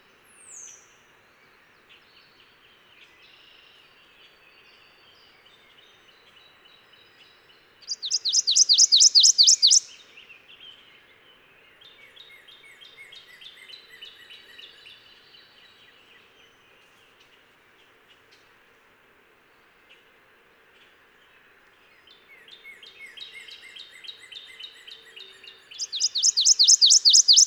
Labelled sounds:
Prothonotary Warbler (Protonotaria citrea)
- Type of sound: song